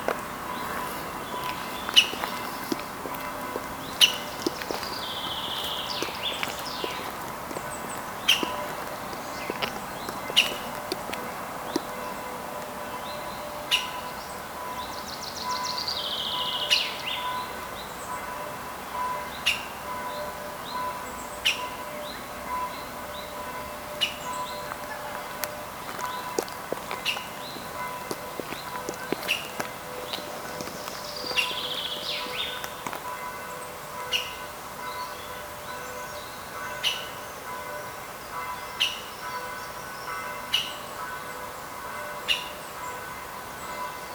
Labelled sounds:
Syrian Woodpecker (Dendrocopos syriacus)
- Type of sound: call
- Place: Hrad Špilberk (near Brno), Brno-City District, South Moravian Region, Czech Republic
- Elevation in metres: 260
- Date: 2015-05-17 11:00